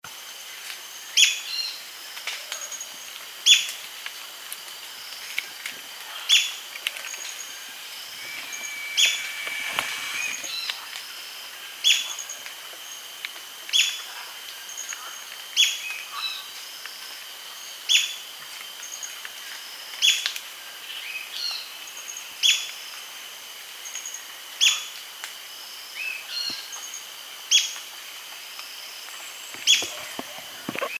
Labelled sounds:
White-crested Spadebill (Platyrinchus platyrhynchos)
- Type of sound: call
- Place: Cristalino Jungle Lodge, Alta Floresta, Mato Grosso, Brazil
- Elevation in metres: 260
- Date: 2018-10-27 07:00
- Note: About 30ft away near border between terra firme and igapo forest